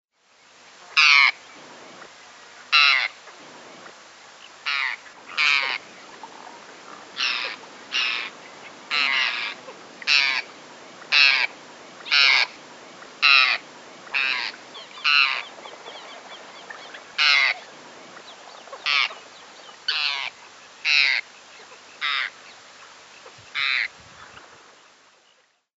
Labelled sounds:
Snowy-crowned Tern (Sterna trudeaui)
- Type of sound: call
- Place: Saladillo, Buenos Aires, Argentina
- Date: 1985-01-27